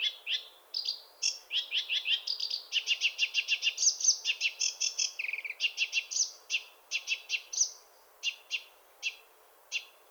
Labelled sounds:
Sedge Warbler (Acrocephalus schoenobaenus)
- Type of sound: song